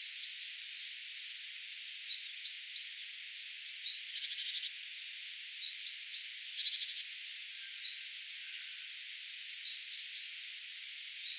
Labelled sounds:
Common Chaffinch (Fringilla coelebs)